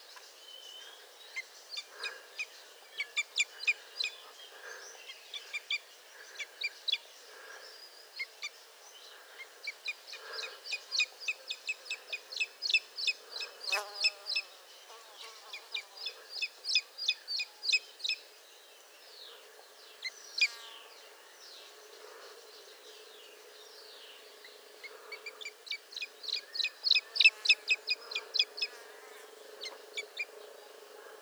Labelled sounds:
Booted Eagle (Hieraaetus pennatus)
- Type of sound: flight call